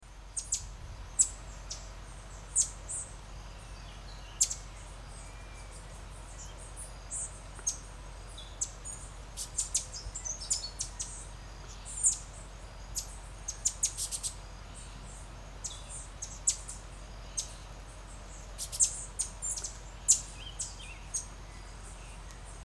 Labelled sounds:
Tawny-crested Tanager (Tachyphonus delatrii)
- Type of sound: Call
- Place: La Mesa, Cocle Province, Panama
- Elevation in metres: 800
- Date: 2012-10-22
- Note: more than 10 birds feeding in a small tree